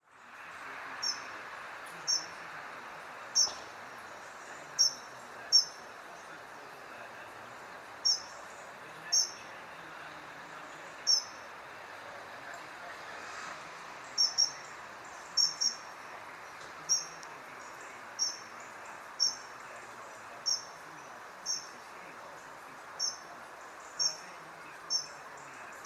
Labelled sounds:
Dunnock (Prunella modularis)
- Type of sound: call
- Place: Brederolaan, Eindhoven, Noord-Brabant, Netherlands
- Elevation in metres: 20
- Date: 2021-09-23 08:17